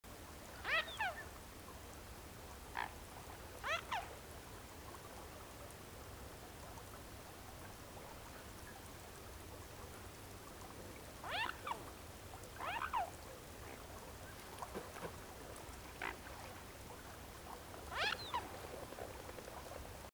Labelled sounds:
Mute Swan (Cygnus olor)
- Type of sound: call
- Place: Uniejów, Poland
- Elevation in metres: 102
- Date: 2012-02-12 10:40